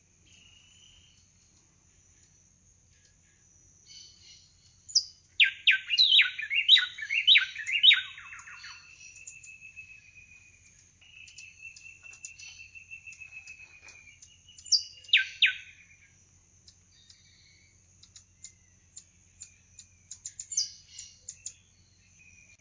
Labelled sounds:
Buff-breasted Wren (Cantorchilus leucotis)
- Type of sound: song